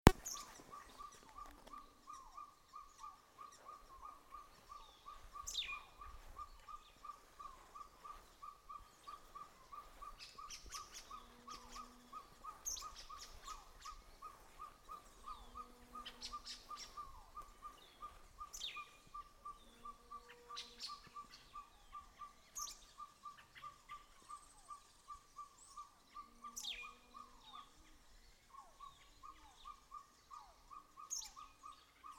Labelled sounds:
Costa Rican Pygmy Owl (Glaucidium costaricanum)
- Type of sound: call
- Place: Volcan Irazu National Park, Costa Rica
- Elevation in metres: 3000
- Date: 2019-03-10 05:00